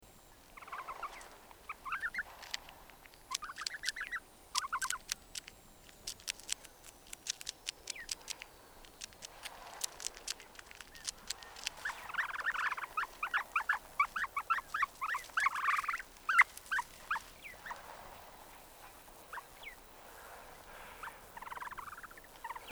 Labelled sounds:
Rufous-bellied Seedsnipe (Attagis gayi)
- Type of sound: call
- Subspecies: latreillii
- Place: Papallacta Pass, Napo, Ecuador
- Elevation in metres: 4500
- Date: 2013-02-08 08:00
- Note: natural vocalization; calls and foraging sounds from two birds at very close range on open, fairly wet paramo